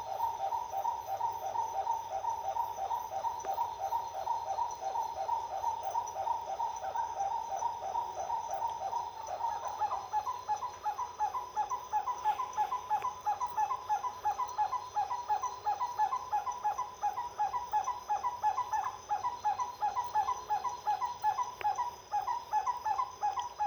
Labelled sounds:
Spot-winged Wood Quail (Odontophorus capueira)